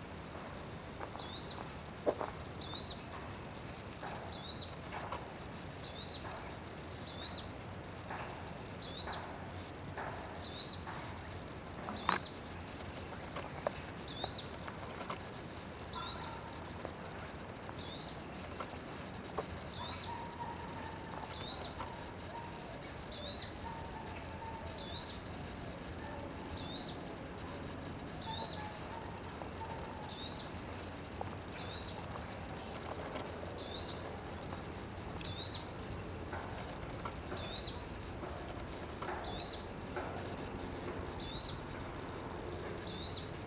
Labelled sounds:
Yellow-bellied Flycatcher (Empidonax flaviventris)
- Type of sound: call